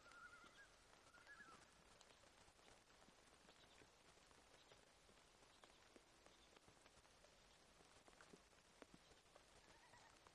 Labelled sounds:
Common Loon (Gavia immer)
- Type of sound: call